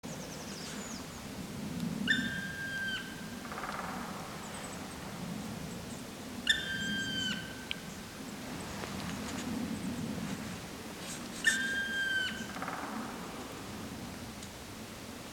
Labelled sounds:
Black Woodpecker (Dryocopus martius)
- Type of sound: call
- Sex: female
- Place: Zvenigovskiy rayon, Respublika Mariy El, Russian Federation
- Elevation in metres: 80
- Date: 2015-03-15 08:00